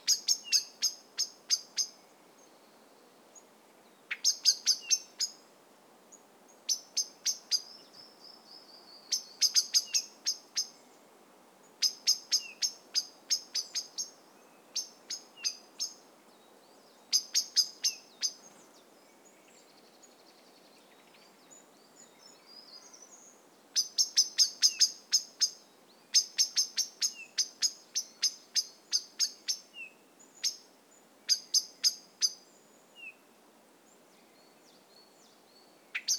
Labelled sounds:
Common Blackbird (Turdus merula)